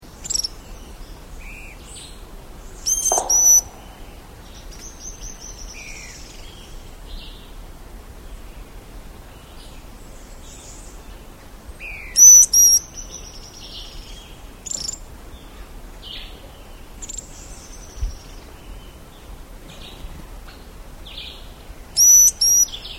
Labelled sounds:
Buff-banded Tyrannulet (Mecocerculus hellmayri)
- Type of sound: call
- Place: Río Achirales, Tariquia, Tarija, Bolivia
- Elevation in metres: 1730
- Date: 1992-10-05